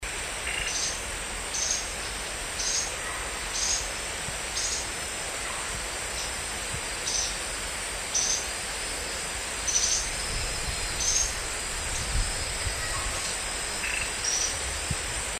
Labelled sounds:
Sharp-tailed Streamcreeper (Lochmias nematura)
- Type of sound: alarm call
- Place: Rio Bonito de Cima - Nova Friburgo - RJ, Brazil
- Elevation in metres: 980
- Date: 2008-04-26 06:00